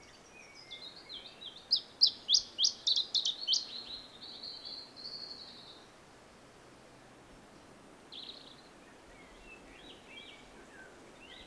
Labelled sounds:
Iberian Chiffchaff (Phylloscopus ibericus)
- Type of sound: song